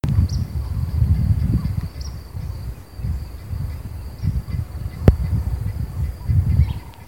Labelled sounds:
Pied Kingfisher (Ceryle rudis)
- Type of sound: call
- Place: Kastanjeberg, Stellenbosch, Cape Winelands, Western Cape, South Africa
- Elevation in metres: 260
- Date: 2016-01-12 08:00